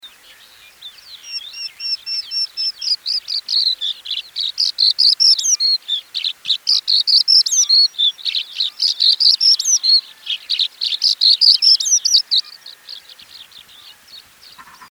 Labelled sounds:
Archer's Lark (Heteromirafra archeri)
- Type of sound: song
- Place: Liben plains, Oromia, Ethiopia
- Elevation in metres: 1600
- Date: 2015-12-18